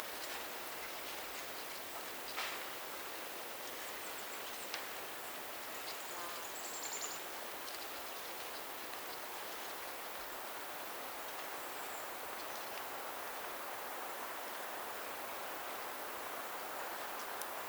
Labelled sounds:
Golden-crowned Kinglet (Regulus satrapa)
- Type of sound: call
- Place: George Washington NF, Westcott Access, Page County, Virginia, United States
- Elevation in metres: 260
- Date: 2024-03-18 13:15